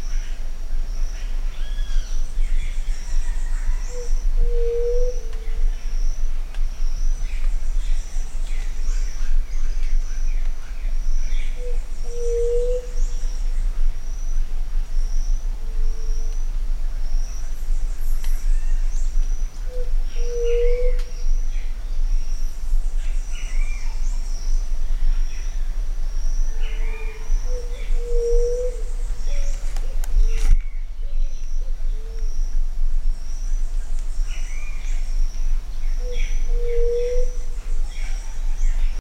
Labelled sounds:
White-tipped Dove (Leptotila verreauxi)
- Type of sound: song